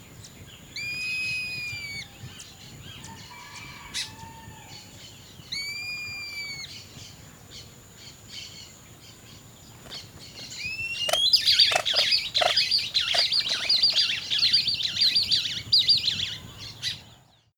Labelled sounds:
Rusty-margined Flycatcher (Myiozetetes cayanensis)
- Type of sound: call, song
- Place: Mana Dulce, Cundinamarca, Colombia
- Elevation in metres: 380
- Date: 2020-06-08 06:30